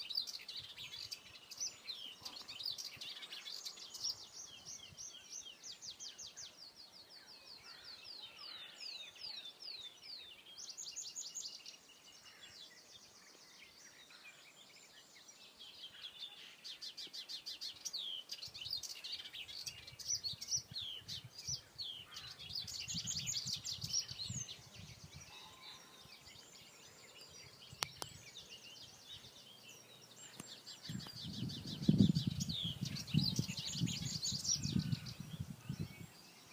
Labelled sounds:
Melodious Warbler (Hippolais polyglotta)
- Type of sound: song